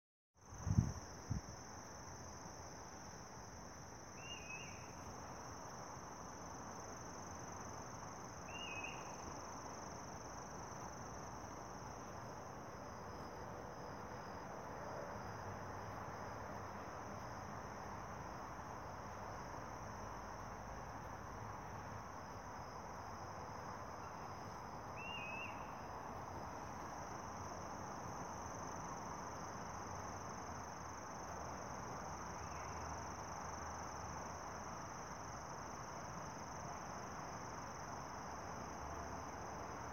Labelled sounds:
Montane Nightjar (Caprimulgus poliocephalus)
- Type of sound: song
- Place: Nairobi, Nairobi County, Kenya
- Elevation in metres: 1800
- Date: 2017-05-20 19:05
- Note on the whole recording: Paused the recording at some point